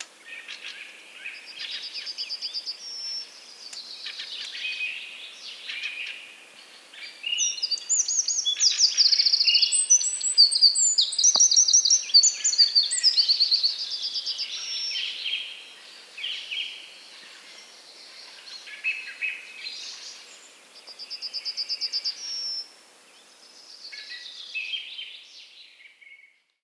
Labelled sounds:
Eurasian Wren (Troglodytes troglodytes)
- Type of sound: song